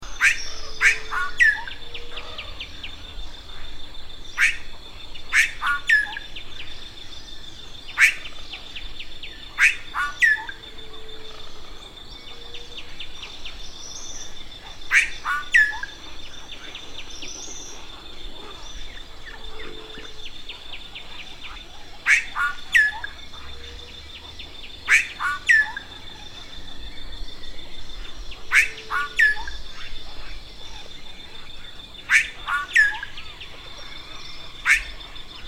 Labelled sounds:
Red-rumped Cacique (Cacicus haemorrhous)
- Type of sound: dawn song
- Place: Reserva Ecológica de Guapi Açu (REGUA), RJ, Brazil
- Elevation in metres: 30
- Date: 2014-09-11 05:45
- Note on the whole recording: Same individual as in XC243697. Dawn song from bird at colony site near main wetlands pond. Signal amplified several dB